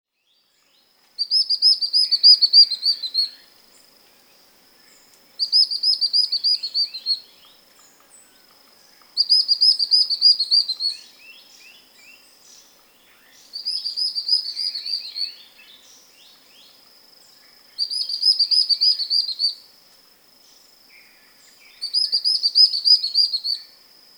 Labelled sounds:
White-bibbed Antbird (Myrmoderus loricatus)
- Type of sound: canto
- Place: Serra do Arrepio, Brazil
- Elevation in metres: 940
- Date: 2018-04-01 09:20